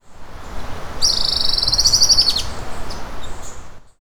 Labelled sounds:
Southern Bristle Tyrant (Pogonotriccus eximius)
- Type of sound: song
- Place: Candelaria, Misiónes, Argentina
- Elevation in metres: 200
- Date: 2015-05-30 09:00
- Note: Voz habitual de la sp., desde el estrato medio del parquizado del Parque Provincial Profundidad, sur de Misiones, Arg